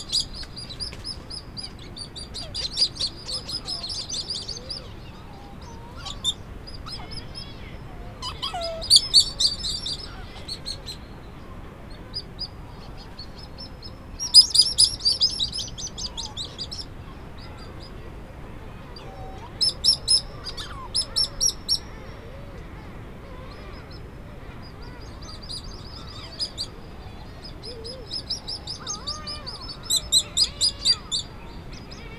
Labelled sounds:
Black-winged Petrel (Pterodroma nigripennis)
- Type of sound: flight call